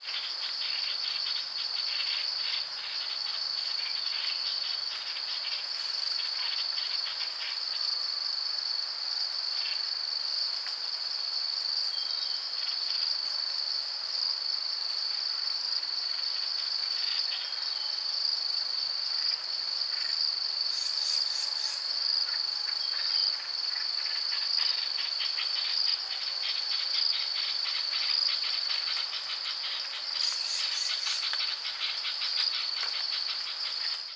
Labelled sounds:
Streak-eared Bulbul (Pycnonotus conradi)
- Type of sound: call
- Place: Ban Na Khouay, Vientiane Prefecture, Laos
- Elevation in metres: 170
- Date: 2021-10-21 11:45